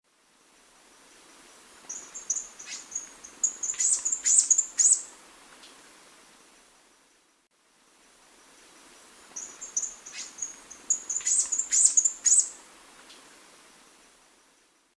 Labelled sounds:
Black-chinned Mountain Tanager (Anisognathus notabilis)
- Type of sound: call
- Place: Esmeraldas: San Vicente Alto, Cordillera de Lachas, Cotacachi-Cayapas Ecological Reserve, Ecuador
- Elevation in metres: 1750